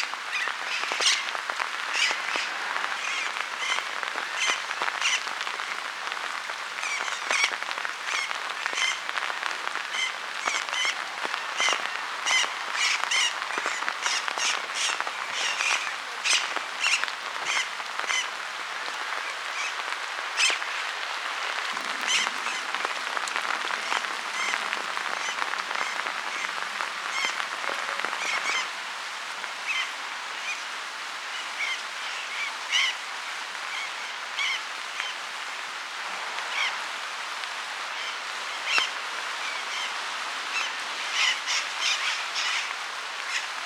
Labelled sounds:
Austral Parakeet (Enicognathus ferrugineus)